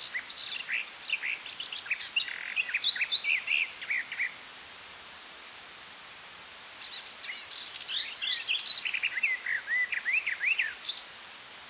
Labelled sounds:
Garden Warbler (Sylvia borin)
- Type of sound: song